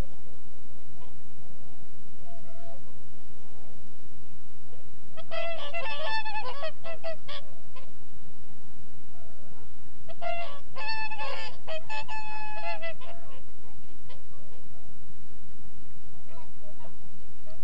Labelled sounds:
Whooper Swan (Cygnus cygnus)
- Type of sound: nocturnal flight call